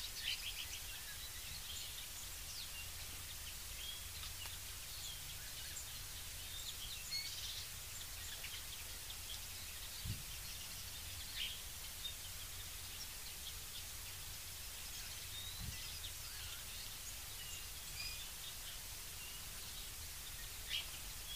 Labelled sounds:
Common Linnet (Linaria cannabina)